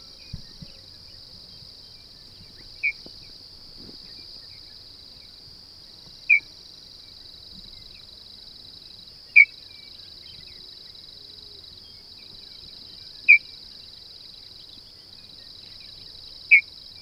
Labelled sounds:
Western Meadowlark (Sturnella neglecta)